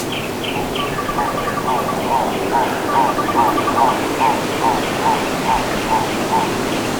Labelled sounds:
Fischer's Turaco (Tauraco fischeri)
- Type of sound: song
- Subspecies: zanzibaricus
- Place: Kiwengwa-Pongwe forest_Kaskazini B, Unguja North Region, Zanzibar, Tanzania
- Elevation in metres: 29
- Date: 2021-01-26 15:15